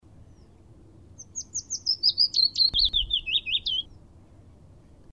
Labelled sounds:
Willow Warbler (Phylloscopus trochilus)
- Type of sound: song
- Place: Beacon Hill, Northumberland, United Kingdom
- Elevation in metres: 186
- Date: 2011-04-20 10:00